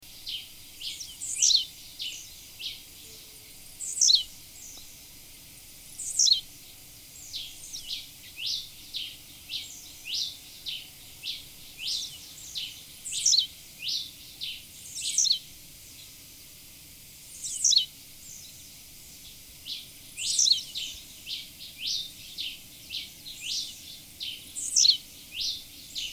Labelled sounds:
Blue-black Grassquit (Volatinia jacarina)
- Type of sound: song
- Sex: male
- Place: Três Lagoas, Mato Grosso do Sul, Brazil
- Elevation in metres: 320
- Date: 2012-02-12 06:30
- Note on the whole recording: FNJV 29996 - Casa da Floresta